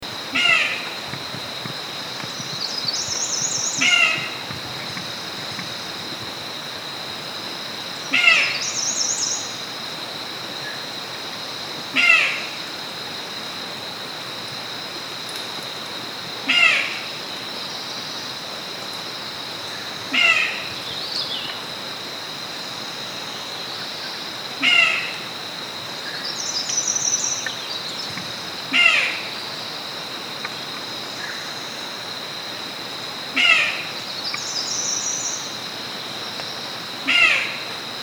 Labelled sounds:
Violet Crow (Corvus violaceus)
- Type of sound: call
- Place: Seram: Trans-Seram Highway, just below pass towards Ambon, Indonesia
- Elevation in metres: 1100
- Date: 2012-08-26 08:10